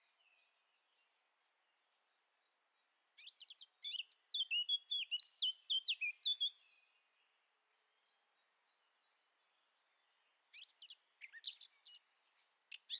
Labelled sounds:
Eurasian Blackcap (Sylvia atricapilla)
- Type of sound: song
- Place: Saint-Aybert, Hainaut, Walloon Region, France
- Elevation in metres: 20
- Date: 2015-06-12 10:30